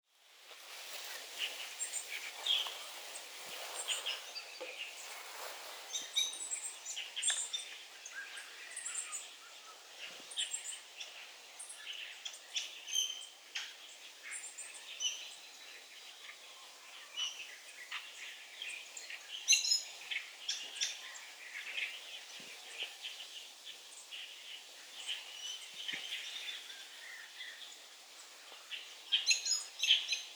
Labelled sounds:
Yellow-bellied Tit (Pardaliparus venustulus)
- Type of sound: call
- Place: Xisha Wetland, Chongming, Shanghai, China
- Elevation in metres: 0
- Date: 2021-02-06 13:00
- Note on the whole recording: Galaxy S10+